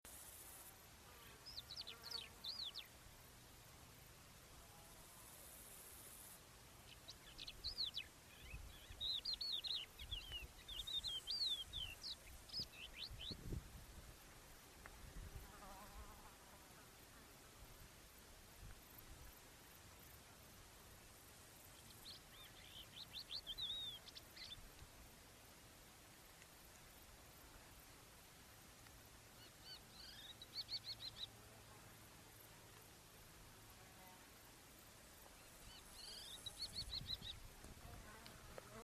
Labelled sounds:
Thekla's Lark (Galerida theklae)
- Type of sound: song
- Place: Peredo da Bemposta, Mogadouro, Bragança, Portugal
- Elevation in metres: 700
- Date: 2018-10-06 10:27